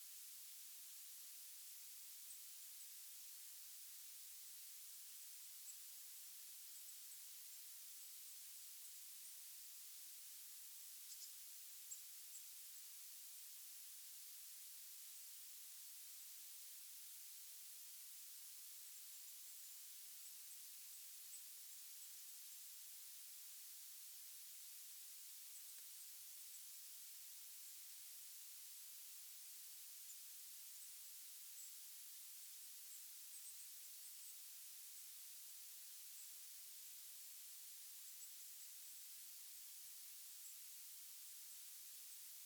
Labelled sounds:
Goldcrest (Regulus regulus)